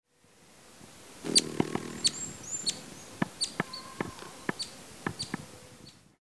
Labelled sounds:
Long-billed Starthroat (Heliomaster longirostris)
- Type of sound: flight call
- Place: Reserva Natural La Ceiba (Zapotillo - Loja) Malvas, Ecuador
- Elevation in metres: 260
- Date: 2017-03-10 07:00